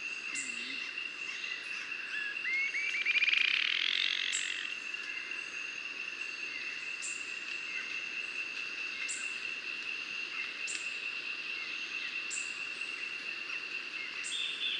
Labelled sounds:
Yellow-billed Jacamar (Galbula albirostris)